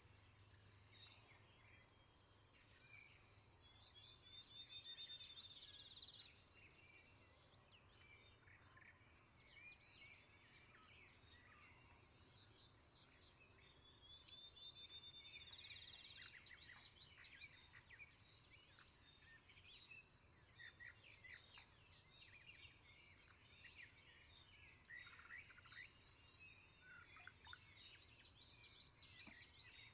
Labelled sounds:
Blackpoll Warbler (Setophaga striata)